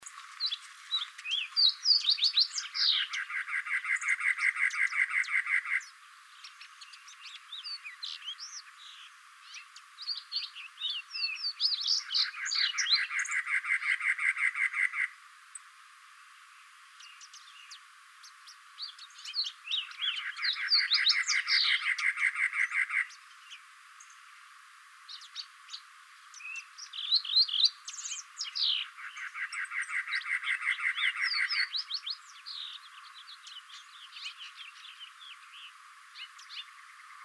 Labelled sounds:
Slate-colored Fox Sparrow (Passerella schistacea)
- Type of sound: song
- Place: Portal, Arizona, United States
- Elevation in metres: 1400
- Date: 2010-03-01 07:52
- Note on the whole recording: 3rd cut today; one of a series of messy to poor cuts; this taxon is somewhat rare in this region, and recordings from birds wintering in Arizona must be rare, and might someday shed some light on the origin; three birds were wintering in this area, so recordings may not be of same individual